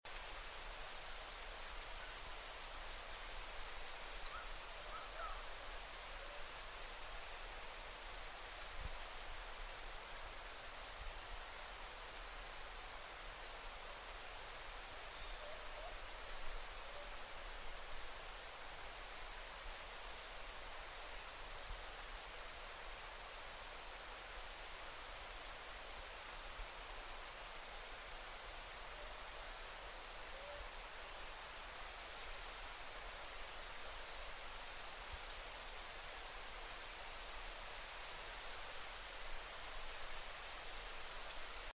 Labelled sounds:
Creamy-bellied Gnatcatcher (Polioptila lactea)
- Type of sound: song
- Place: Fazenda Santa Rita, Parque Nacional da Serra do Itajaí, Indaial, Santa Catarina, Brazil
- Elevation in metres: 740
- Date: 2009-10-22